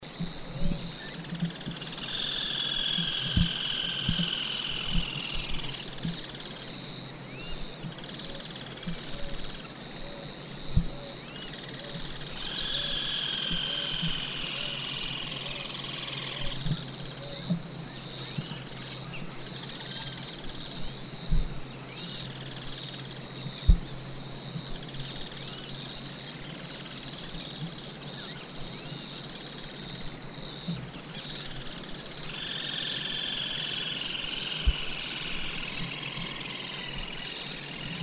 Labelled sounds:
Rufous-sided Crake (Laterallus melanophaius)
- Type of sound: song
- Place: Porto Ferreira, São Paulo, Brazil
- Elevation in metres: 600
- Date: 2010-11-10 10:00